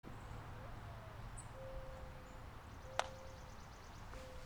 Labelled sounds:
Mourning Dove (Zenaida macroura)
- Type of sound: song
- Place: Oyster Bay (near Lattingtown), Nassau, New York, United States
- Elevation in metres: 10
- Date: 2013-07-12 05:30